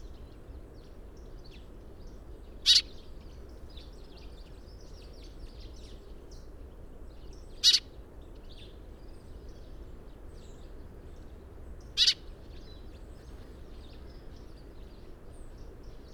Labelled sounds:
Eurasian Tree Sparrow (Passer montanus)